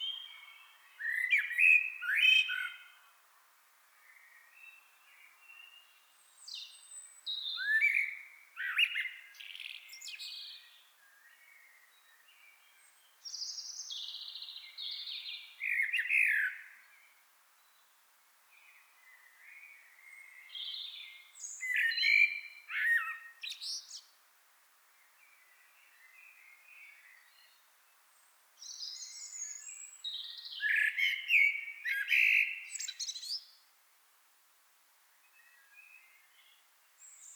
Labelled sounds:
Common Blackbird (Turdus merula)
- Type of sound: dawn song